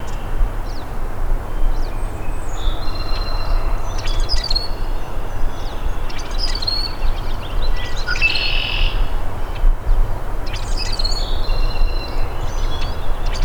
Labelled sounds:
Rusty Blackbird (Euphagus carolinus)
- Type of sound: call, song
- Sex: female
- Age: adult
- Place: Wells Township (near Escanaba), Delta County, Michigan, United States
- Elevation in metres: 220
- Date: 2023-04-13 08:00
- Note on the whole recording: Unmodified recording made about an hour after XC793957, which was of five male Rusty Blackbirds, along the same trail. The present recording was of a single female bird perched in a small tree above the cattails. The recordings are interesting to compare because the vocalizations were different: the female made the following sounds: Gurgle-creak song, Gurgle, and Chup call; the males did not make the Gurgle-creak song, but they made the Creak. The males did not make the Chup call, but made instead a Chuk call. Both sexes made the Gurgle. The female flew off right after making the Chup call. Photographs of two of the males and of the female are on Flickr. The cattail marsh was flooded with snowmelt with a natural woods of White Cedar, Balsam Fir, birches and other deciduous trees beyond the cattails. Temp. in the 40s